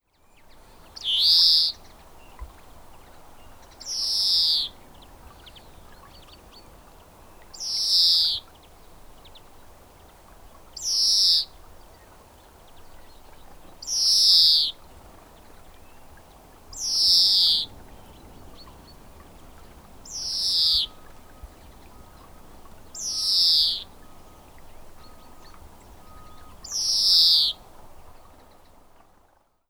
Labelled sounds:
European Greenfinch (Chloris chloris)
- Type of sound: song, subsong
- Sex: male
- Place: León (near Banuncias), León, Castilla y León, Spain
- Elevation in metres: 800
- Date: 2024-02-29 11:50
- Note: Male calling the characteristic "dzeew" from a willow tree. When it detects me, it flies away